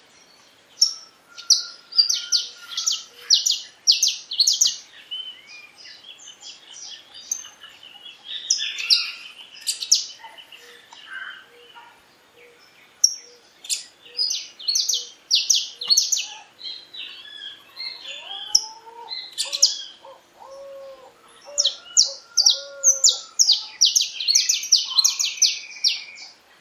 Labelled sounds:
Saffron Finch (Sicalis flaveola)
- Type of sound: song
- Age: adult
- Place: Reserva do Setor Sítio de Recreio Caraíbas-Goiânia, Goiás, Brazil
- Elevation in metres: 750
- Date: 2021-12-25 7:43